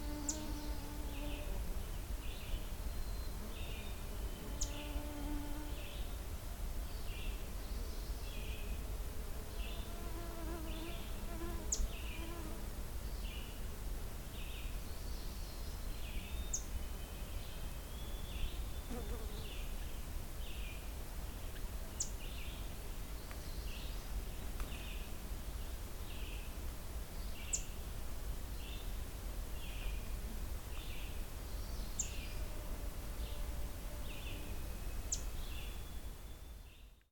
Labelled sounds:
American Redstart (Setophaga ruticilla)
- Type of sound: call